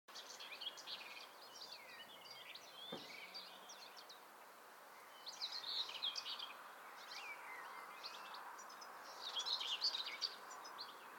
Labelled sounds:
Common Whitethroat (Curruca communis)
- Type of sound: song
- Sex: male
- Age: adult
- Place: La Porte-du-Der, Haute-Marne, Grand Est, France
- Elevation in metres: 130
- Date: 2021-05-07 13:27
- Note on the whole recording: Filtre passe-haut. Individu dans un buisson au bord d'une un peu fréquentée. Un peu de nuage et pas mal de vent